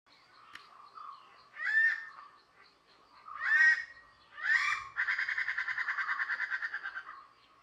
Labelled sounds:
Malabar Grey Hornbill (Ocyceros griseus)
- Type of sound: call
- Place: Palar, Idukki, Kerala, India
- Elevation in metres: 1000
- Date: 2016-11-22 17:30
- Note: Recorded in a wooded pepper garden at Palar, Western Ghats, India. Adult bird, sex not identified